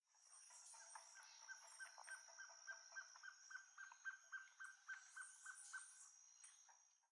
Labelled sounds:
Gartered Trogon (Trogon caligatus)
- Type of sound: song
- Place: Reserva Río Claro, Colombia
- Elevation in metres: 320
- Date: 2018-09-09 06:15
- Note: Amplified, applied high-pass filter and cleaned for background noises